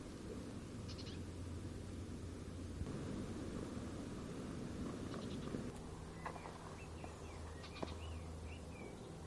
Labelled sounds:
Icterine Warbler (Hippolais icterina)
- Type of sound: call
- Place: Region Hannover (near Uetze), Niedersachsen, Germany
- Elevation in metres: 50
- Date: 2021-05-30 13:35
- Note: Tascam DR-05X – recording not modified. Recorded in trees. Three calls were recorded within minutes but put together for this upload